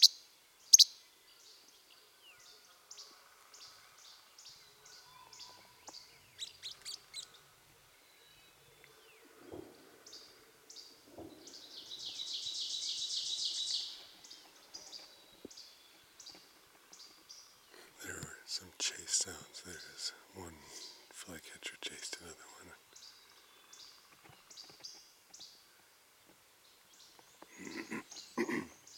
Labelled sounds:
Least Flycatcher (Empidonax minimus)